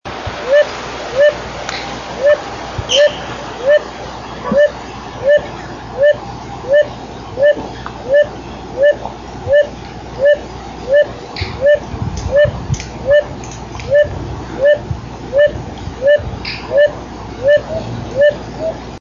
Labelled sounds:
Ruddy Ground Dove (Columbina talpacoti)
- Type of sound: song
- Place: Jati, State of Ceará, Brazil
- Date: 2004-07-02